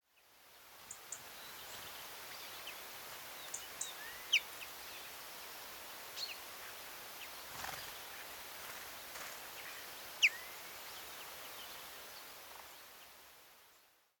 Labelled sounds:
Common Chaffinch (Fringilla coelebs)
- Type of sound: flight call
- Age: adult
- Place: Valle del Guadiato (near Villaviciosa de Córdoba), Córdoba, Andalucía, Spain
- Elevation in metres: 320
- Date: 2023-12-22
- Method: in the hand